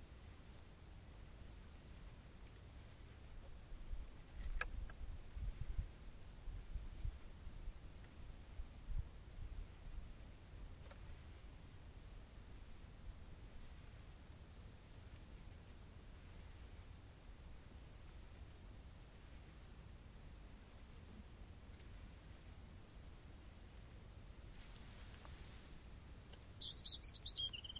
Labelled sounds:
African Desert Warbler (Curruca deserti)
- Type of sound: song